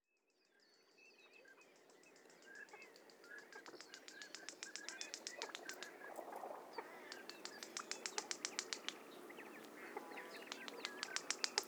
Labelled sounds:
Wren-like Rushbird (Phleocryptes melanops)
- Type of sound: call, song
- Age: adult
- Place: Laguna Batuco, Región Metropolitana, Chile
- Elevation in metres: 480
- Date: 2023-08-14 10:00
- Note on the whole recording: ZOOM0008_Tr1 - Sietecolores - Territoriales.WAV